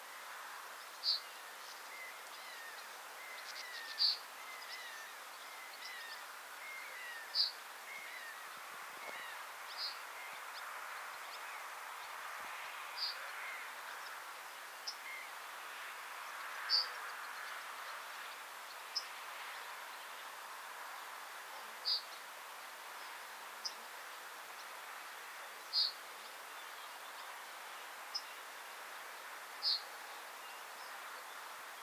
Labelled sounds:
Yellowhammer (Emberiza citrinella)
- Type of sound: song
- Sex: male
- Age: adult
- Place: Gmina Chełmiec (near Nowy Sącz), nowosądecki, Małopolskie, Poland
- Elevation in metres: 280
- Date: 2021-06-10 12:00